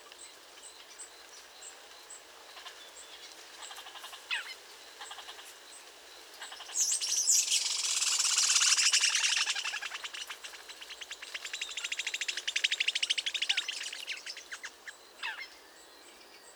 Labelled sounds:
White-throated Towhee (Melozone albicollis)
- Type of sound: call